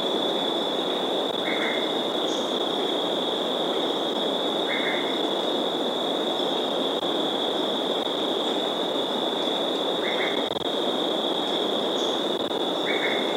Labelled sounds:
Schwartz's Antthrush (Chamaeza turdina)